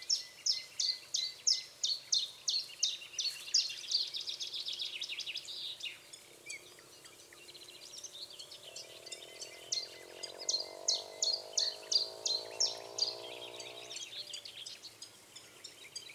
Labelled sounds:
Common Chiffchaff (Phylloscopus collybita)
- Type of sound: song